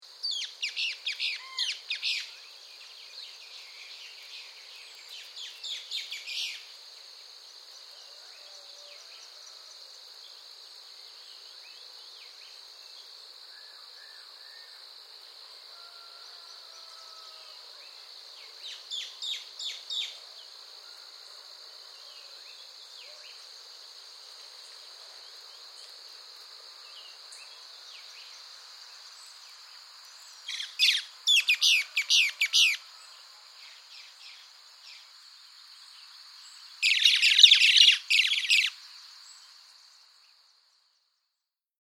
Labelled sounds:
Social Flycatcher (Myiozetetes similis)
- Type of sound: song
- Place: Ciudad de Cuetzalan, Puebla, Mexico
- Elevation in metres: 1000
- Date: 2013-08-18 06:00
- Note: Sings very early in the morning